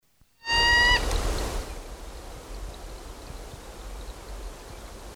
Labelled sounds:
Grey-breasted Mountain Toucan (Andigena hypoglauca)
- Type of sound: song
- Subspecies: hypoglauca
- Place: Finca La Carbonera (canon del rio Toche), Tolima, Colombia
- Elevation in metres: 2800
- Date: 1998-06-09 07:40